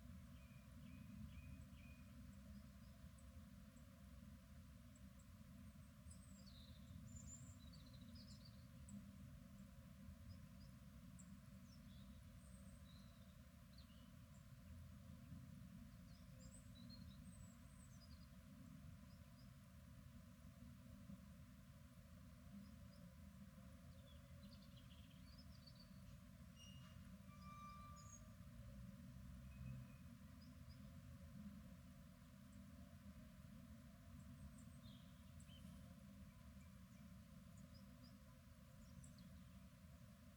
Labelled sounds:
Song Thrush (Turdus philomelos)